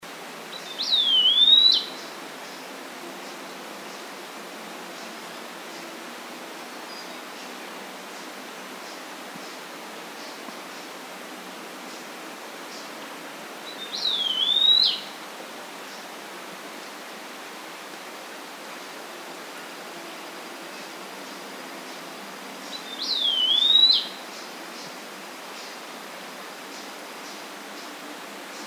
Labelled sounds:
Sunda Bush Warbler (Horornis vulcanius)
- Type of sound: song
- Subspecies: banksi
- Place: Mount Kinabalu, Sabah, Borneo, Malaysia
- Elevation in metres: 1820
- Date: 2008-07-08 09:56
- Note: One bird foraging low by the side of the road